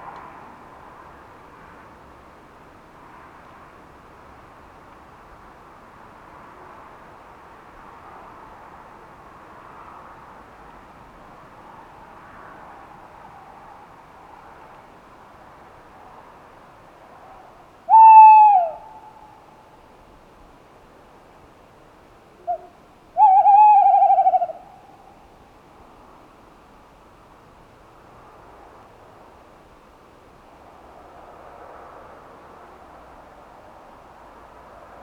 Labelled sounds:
Tawny Owl (Strix aluco)
- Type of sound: song